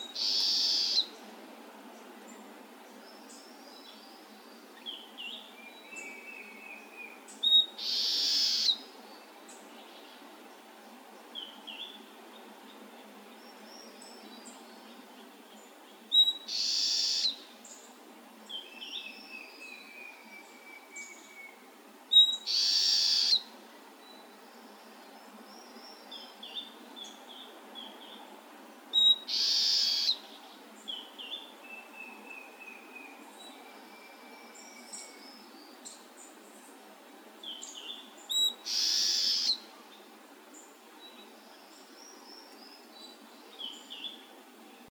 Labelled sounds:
Ochre-rumped Antbird (Drymophila ochropyga)
- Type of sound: song